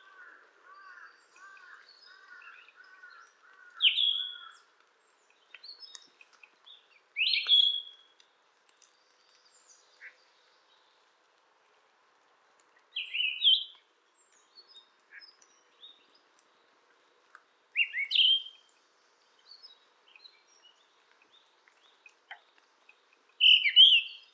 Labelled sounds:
Yellow-rumped Flycatcher (Ficedula zanthopygia)
- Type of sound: song